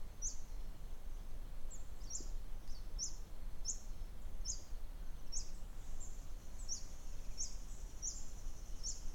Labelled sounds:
Hume's Leaf Warbler (Phylloscopus humei)
- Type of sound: call
- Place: Doi Ang Khang, North Western Thailand, Thailand
- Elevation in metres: 1400
- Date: 2023-11-08 09:00